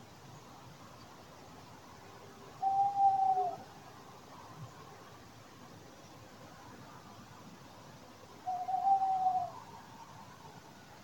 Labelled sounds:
Tawny Owl (Strix aluco)
- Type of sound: song
- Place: Kupina, Velika Kopanica, Općina Oprisavci, Brod-Posavina County, Croatia
- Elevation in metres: 90
- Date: 2022-11-03 00:22